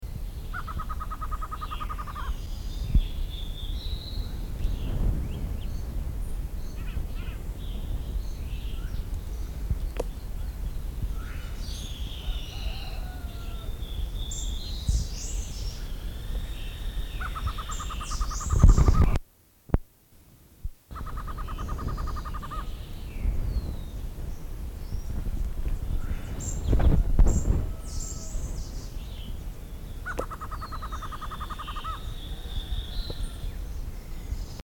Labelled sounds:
Collared Antshrike (Thamnophilus bernardi)
- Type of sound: song
- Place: Jorupe reserve, east of Macará, Loja, Ecuador
- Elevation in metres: 500
- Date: 2005-04-15 9:00